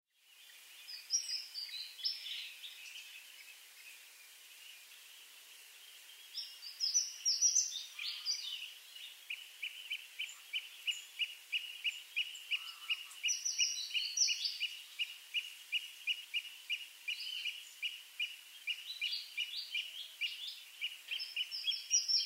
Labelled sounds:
Willow Warbler (Phylloscopus trochilus)
- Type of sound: aberrant, song
- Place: Drooggemaakte Grote Polder, Leidschendam, ZH, Netherlands
- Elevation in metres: -5
- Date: 2011-07-11 07:00
- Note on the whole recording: Strange song and 'calls'. Glimpses of a silent Phyloscopus after this recording where too short to identify the species but especially the phrase at 33 sec clearly identifies it as Ph. trochilus. Recording distance c. 40 m and not focussed ('bycatch'). [52.086, 4.455]